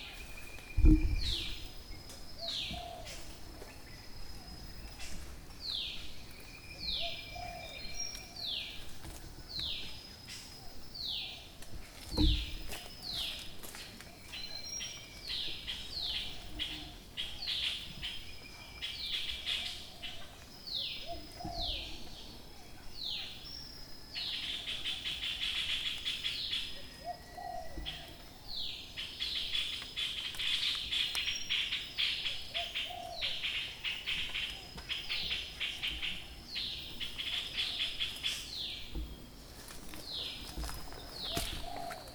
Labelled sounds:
Streak-eared Bulbul (Pycnonotus conradi)
- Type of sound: song